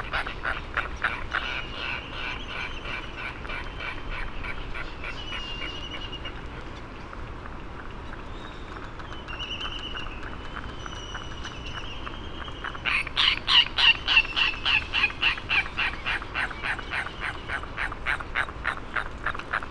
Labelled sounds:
White Tern (Gygis alba)
- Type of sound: call